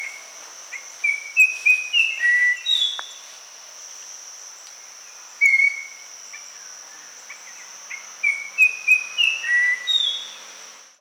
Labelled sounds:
Philippine Bulbul (Hypsipetes philippinus)
- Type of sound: song
- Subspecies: philippinus
- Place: Infanta Road, Laguna, Calabarzon, Philippines
- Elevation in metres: 650
- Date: 2019-06-16 13:00